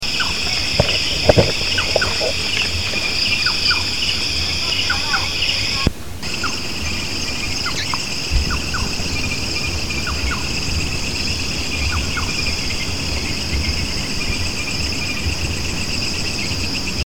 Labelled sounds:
Philippine Nightjar (Caprimulgus manillensis)
- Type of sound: call
- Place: Tarawakan, Tawi-Tawi, Sulu Archipelago, Philippines
- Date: 1996-01-05
- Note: Bird calling at dusk